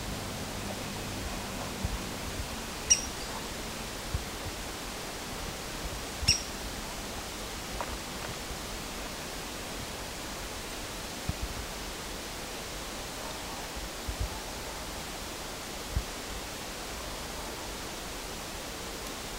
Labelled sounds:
Brown-fronted Woodpecker (Dendrocoptes auriceps)
- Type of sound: call